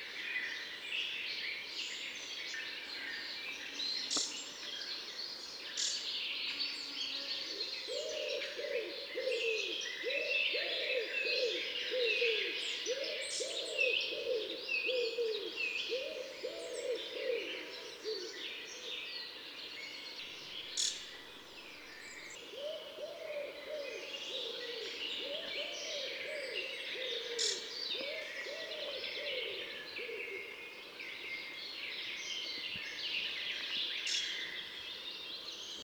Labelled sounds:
Red-breasted Flycatcher (Ficedula parva)
- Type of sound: call